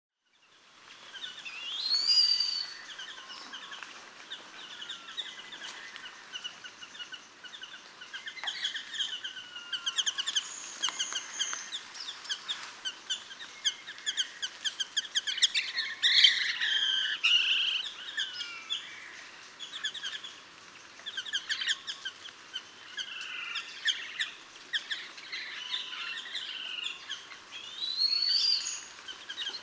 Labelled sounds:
White-throated Laughingthrush (Pterorhinus albogularis)
- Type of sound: call
- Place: Chopta, Kedarnath NP, Uttarakhand, India
- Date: 2019-04-18 13:30